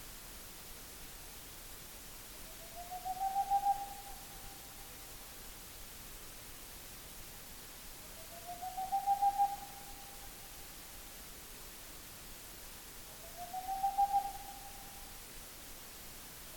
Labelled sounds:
Boreal Owl (Aegolius funereus)
- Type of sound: song